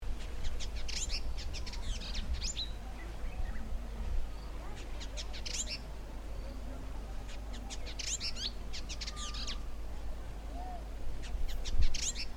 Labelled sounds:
Village Indigobird (Vidua chalybeata)
- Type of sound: imitation, song
- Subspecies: amauropteryx
- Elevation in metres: 303
- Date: 2008-05-15 15:00
- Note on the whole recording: V. chalybeata song with mimicry of Lagonosticta senegala (Red-billed Firefinch)